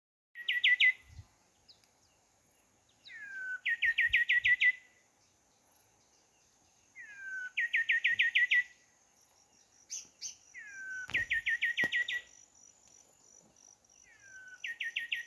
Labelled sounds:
Grey-capped Warbler (Eminia lepida)
- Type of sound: song
- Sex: female, male
- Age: adult
- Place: Kakindo, Missenyi, Kagera Region, Tanzania
- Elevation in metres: 1200
- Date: 2021-01-19 11:00